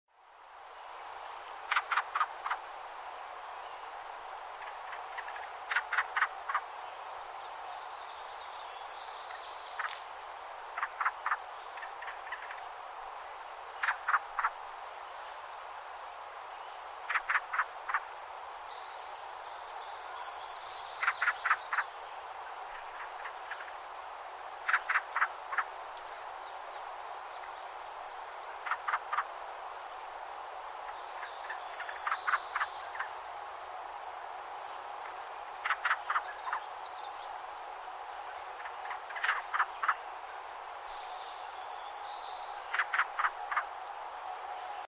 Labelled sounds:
Yellow-billed Cuckoo (Coccyzus americanus)
- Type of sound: two very recent fledglings
- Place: United States Palmyra, NJ, United States
- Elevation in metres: 0
- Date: 2012-07-12 17:00